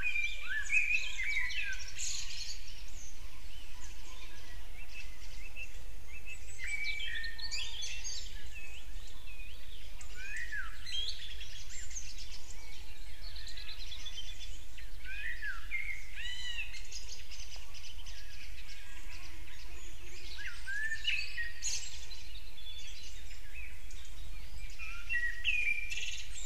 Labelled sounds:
Common Blackbird (Turdus merula)
- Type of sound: song